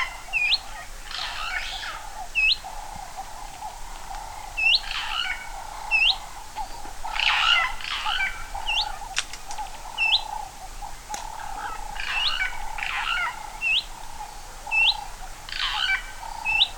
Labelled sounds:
Willow Warbler (Phylloscopus trochilus)
- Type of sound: call